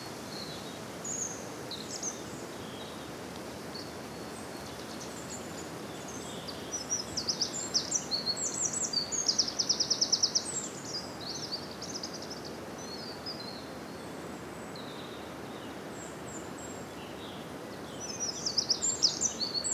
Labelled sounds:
Eurasian Wren (Troglodytes troglodytes)
- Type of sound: song